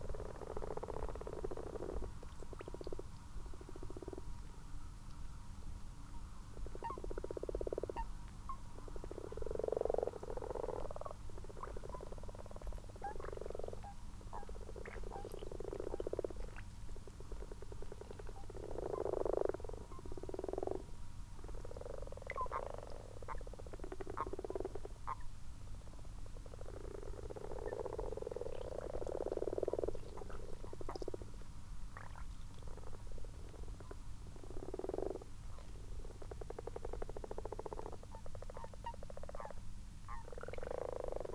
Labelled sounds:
Common Frog (Rana temporaria)
- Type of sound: advertisement call